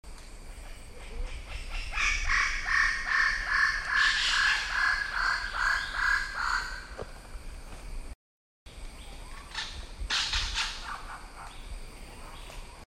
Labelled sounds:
Rufous-bellied Kookaburra (Dacelo gaudichaud)
- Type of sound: song
- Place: hunting camp at Elevala River, Kiunga, Western Province, Papua New Guinea
- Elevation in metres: 40
- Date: 1996-08-05